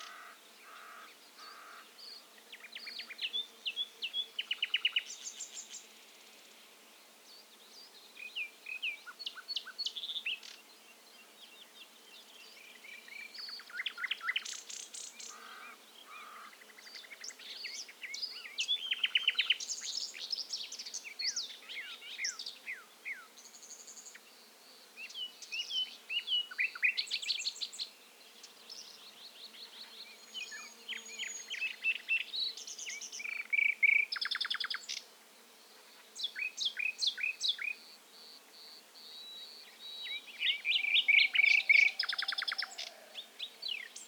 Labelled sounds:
Common Nightingale (Luscinia megarhynchos)
- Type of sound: song